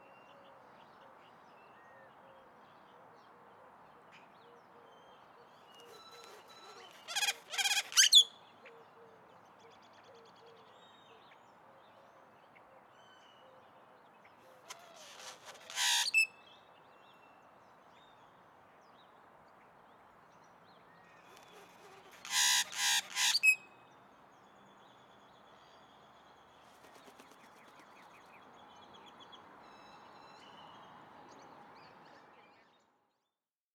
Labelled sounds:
Great-tailed Grackle (Quiscalus mexicanus)